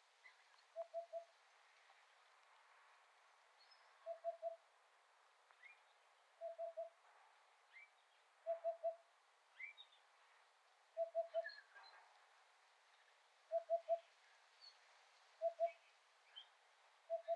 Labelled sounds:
Eurasian Hoopoe (Upupa epops)
- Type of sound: song